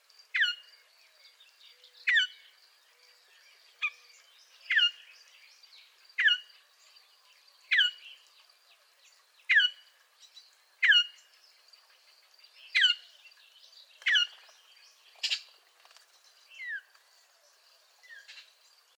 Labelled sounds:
Bullock's Oriole (Icterus bullockii)
- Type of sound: call